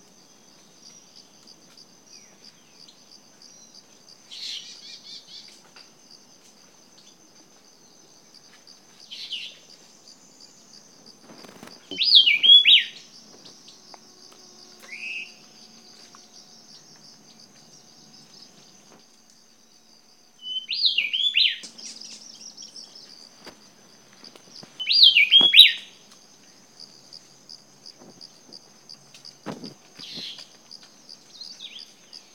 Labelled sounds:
Speckle-breasted Wren (Pheugopedius sclateri)
- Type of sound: song